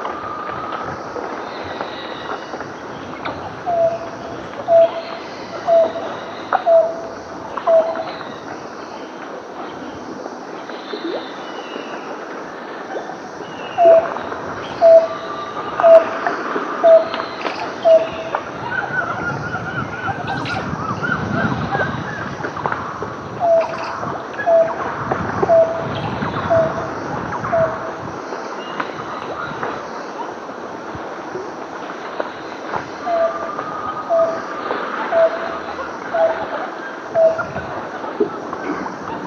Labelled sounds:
Amazonian Antpitta (Hylopezus berlepschi)
- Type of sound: song